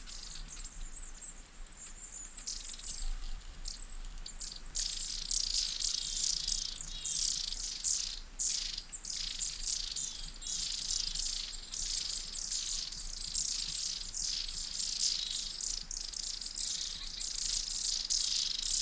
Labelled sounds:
Long-tailed Tit (Aegithalos caudatus)